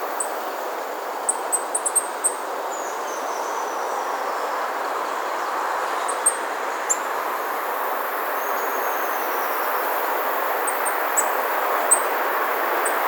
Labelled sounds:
Plain-colored Tanager (Tangara inornata)
- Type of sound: call
- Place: Metropolitan Park, Panama city, Panama
- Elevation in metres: 100
- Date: 2019-01-29 10:00